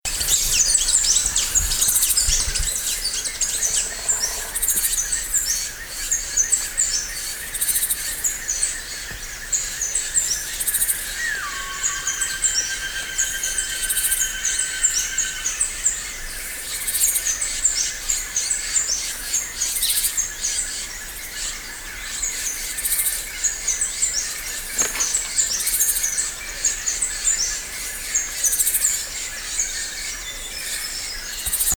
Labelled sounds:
Pearly-breasted Conebill (Conirostrum margaritae)
- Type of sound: song
- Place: San Pedro, Manuripi, Pando Department, Bolivia
- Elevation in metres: 130
- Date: 2019-08-08 08:43